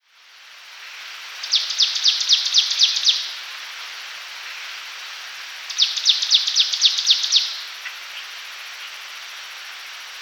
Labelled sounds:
Common Tailorbird (Orthotomus sutorius)
- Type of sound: song
- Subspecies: inexpectatus
- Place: Rubber & Paddy West of Luang Namtha, Luang Namtha Province, Laos
- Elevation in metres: 600
- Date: 2022-05-14 16:35